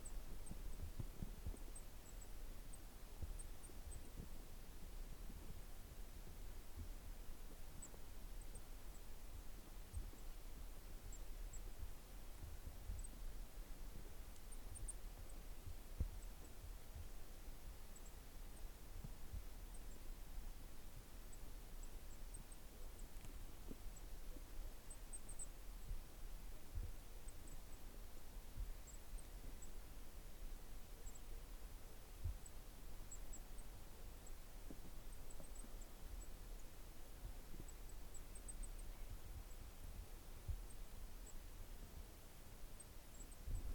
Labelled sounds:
Common Firecrest (Regulus ignicapilla)
- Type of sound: call
- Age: adult
- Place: Arrondissement de Châteaulin (near Saint-Goazec), Finistere, Brittany, France
- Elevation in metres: 260
- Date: 2023-02-04 09:16